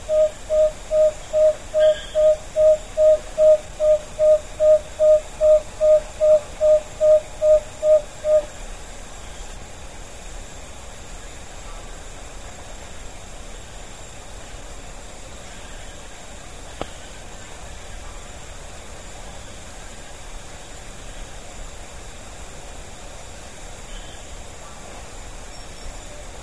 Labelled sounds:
Tawny-bellied Screech Owl (Megascops watsonii)
- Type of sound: song